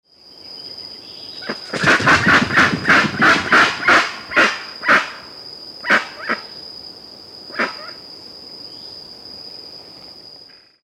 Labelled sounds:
Dusky-legged Guan (Penelope obscura)
- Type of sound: call when flushed
- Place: Jujuy: PN Calilegua: Aguas Negras, Argentina
- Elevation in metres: 600
- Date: 2000-02-09 08:30
- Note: Tape ref.(A 306-311)